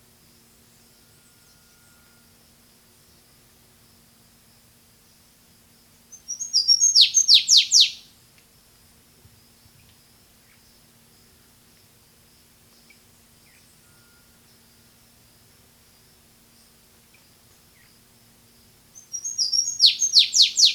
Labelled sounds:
Flavescent Warbler (Myiothlypis flaveola)
- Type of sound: song